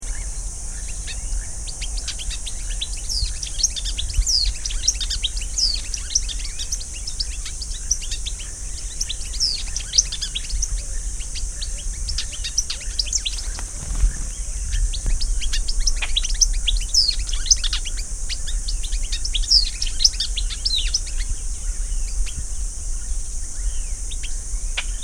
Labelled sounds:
Scrub Euphonia (Euphonia affinis)
- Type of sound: song
- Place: Tuxtepec, restaurante isabel, Mexico
- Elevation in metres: 100
- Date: 2011-01-09